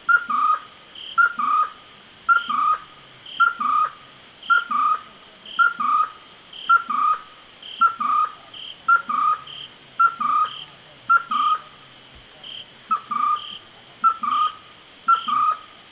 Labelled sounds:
Chestnut-headed Crake (Rufirallus castaneiceps)
- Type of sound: song